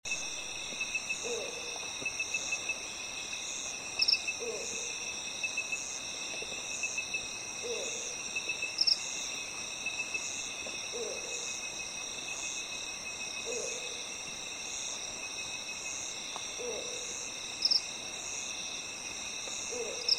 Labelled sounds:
Nkulengu Rail (Himantornis haematopus)
- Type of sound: call
- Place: Ankhasa NP Ghana, Ghana
- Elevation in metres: 40
- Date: 2014-03-28 05:30
- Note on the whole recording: Calling pre-dawn from a thicket back in the forest